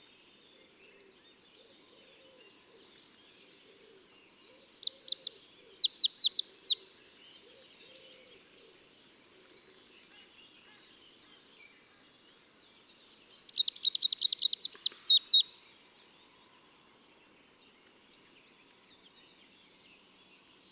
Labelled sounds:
Greenish Warbler (Phylloscopus trochiloides)
- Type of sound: song